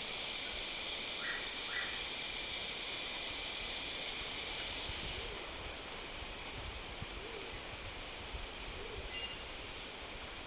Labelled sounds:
Hooded Pitta (Pitta sordida)
- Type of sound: song